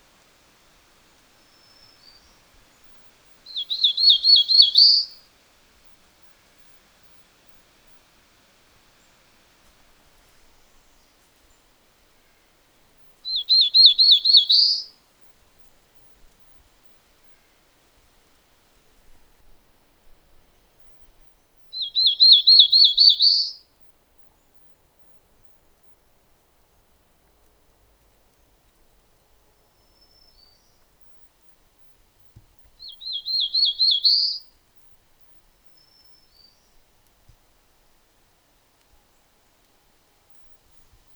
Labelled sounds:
Black-throated Blue Warbler (Setophaga caerulescens)
- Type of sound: song